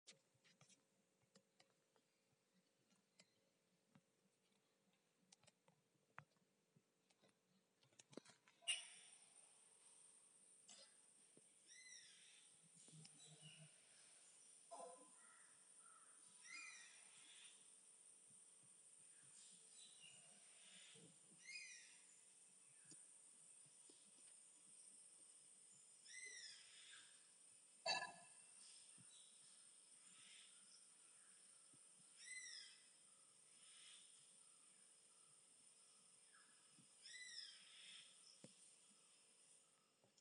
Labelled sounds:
Crested Honey Buzzard (Pernis ptilorhynchus)
- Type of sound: call
- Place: Payyavoor, Kannur, Kerala, India
- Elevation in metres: 80
- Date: 2024-02-09 12:00